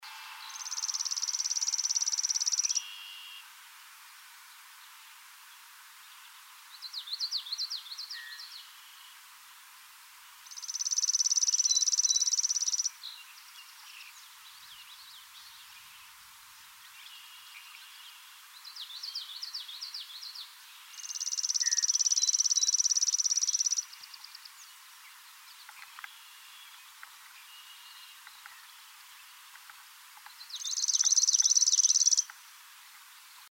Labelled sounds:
Chipping Sparrow (Spizella passerina)
- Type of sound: song
- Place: Indian Springs Metropark, Oakland County, Michigan, United States
- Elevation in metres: 300
- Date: 2016-06-03 08:00
- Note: Same bird as XC392869. Editing: High-pass filter, cutoff frequency 1kHz, some amplification. Equipment: Olympus WS-822 digital recorder with Audio-technica ATR 6550 shotgun